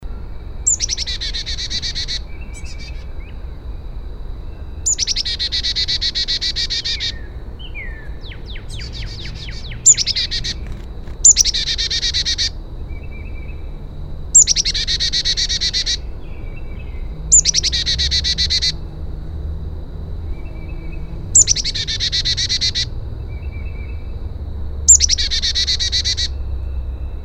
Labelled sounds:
Carolina Chickadee (Poecile carolinensis)
- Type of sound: call
- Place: Oxford, Lafayette County, Mississippi, United States
- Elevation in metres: 160
- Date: 2016-03-29 17:30
- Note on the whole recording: Bird perched in a pussy willow as it approached a feeder next to which I was standing. The calls were directed at me, though I did not use playback or instigate the bird in any way other than by my presence. A second chickadee called from an adjacent oak tree approximately 5m away. The call increases in pitch after the bird retrieves a sunflower seed from the feeder (~1:14) and calls with the seed in its bill. Light urban lawn adjoining a forest fragment with some large mixed oak-hickory trees. No edits. Fostex FR-2 digital recorder with Sennheiser microphone and Telinga pro 22" parabolic reflector